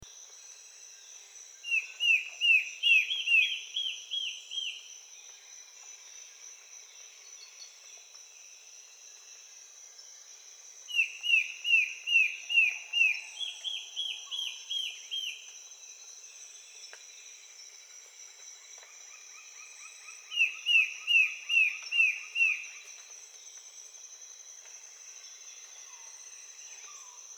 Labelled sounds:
Black-headed Antbird (Percnostola rufifrons)
- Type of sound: song
- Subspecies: subcristata
- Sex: female, male
- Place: Silves, Amazonas, Brazil
- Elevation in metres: 30
- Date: 2013-07-13 10:00